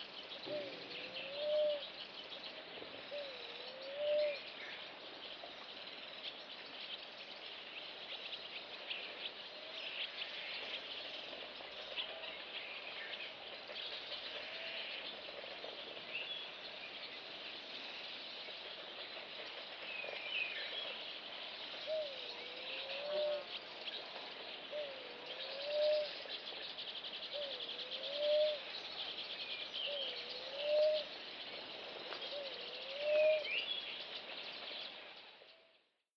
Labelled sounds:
Namaqua Dove (Oena capensis)
- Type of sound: song